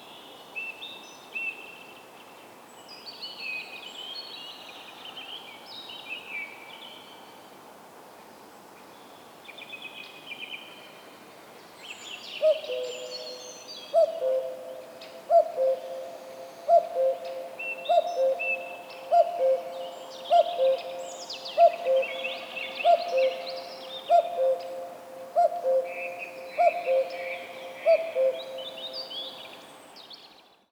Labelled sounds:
Common Cuckoo (Cuculus canorus)
- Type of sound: song